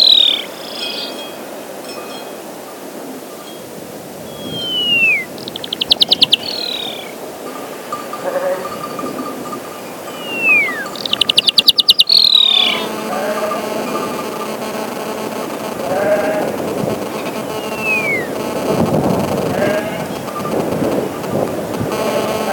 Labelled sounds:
African Rock Pipit (Anthus crenatus)
- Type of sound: song